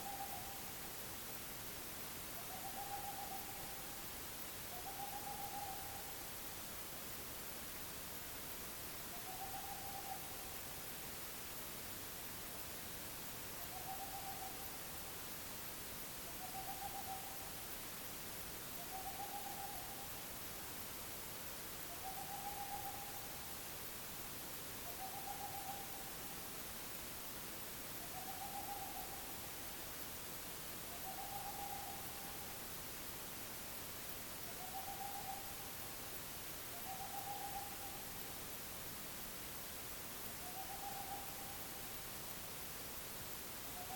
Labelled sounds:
Boreal Owl (Aegolius funereus)